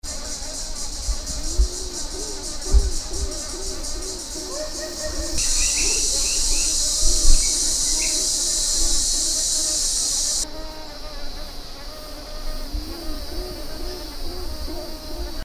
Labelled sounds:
Red-capped Coua (Coua ruficeps)
- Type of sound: call
- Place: Berenty Reserve, Toliara Prov., Madagascar
- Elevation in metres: 160
- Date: 2013-12-11 09:00
- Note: low contact calls. Also split as Green-capped Coua Coua olivaceiceps